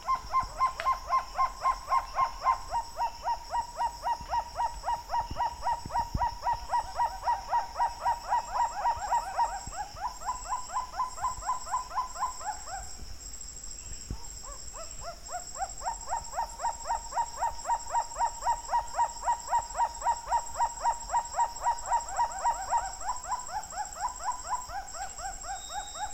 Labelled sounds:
Black-tailed Trogon (Trogon melanurus)
- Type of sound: song